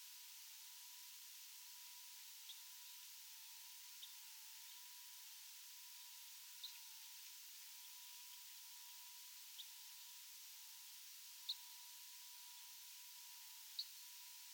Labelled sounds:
Ortolan Bunting (Emberiza hortulana)
- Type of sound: nocturnal flight call